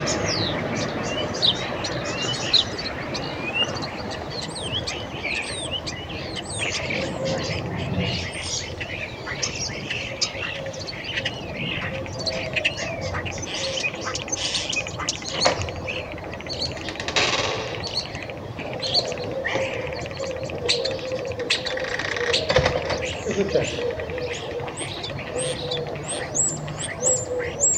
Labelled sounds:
Common Starling (Sturnus vulgaris)
- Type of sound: aberrant, call, song, subsong
- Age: adult
- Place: Legnaro, Provincia di Padova, Veneto, Italy
- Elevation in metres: 10
- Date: 2023-02-22 08:00